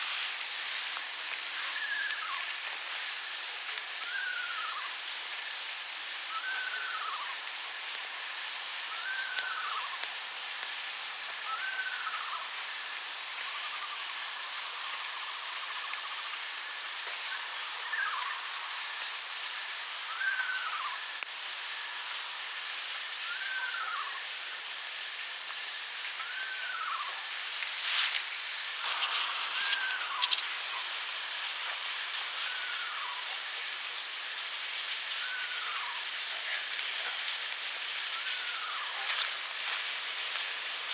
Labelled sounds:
Eastern Screech Owl (Megascops asio)
- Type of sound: song
- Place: Fort Collins, Larimer County, Colorado, United States
- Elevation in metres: 1500
- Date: 2020-08-29 22:50